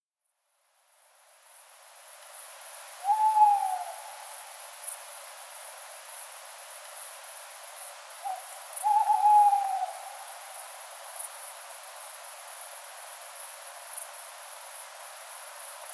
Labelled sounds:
Tawny Owl (Strix aluco)
- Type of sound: song
- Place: Kerfot, Cotes-d'Armor, Bretagne, France
- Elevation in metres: 70
- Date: 2014-08-07 22:39